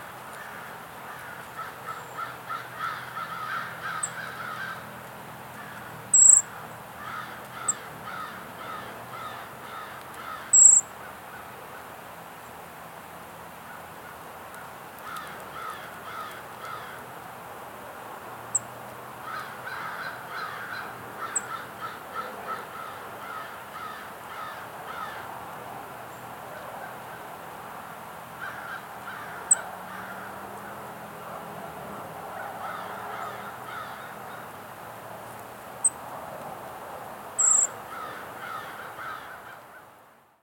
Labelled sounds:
Brown Creeper (Certhia americana)
- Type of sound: call